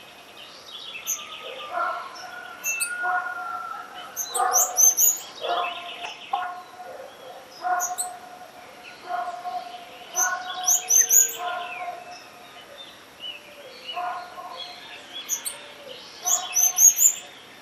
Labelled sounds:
Crowned Slaty Flycatcher (Griseotyrannus aurantioatrocristatus)
- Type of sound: song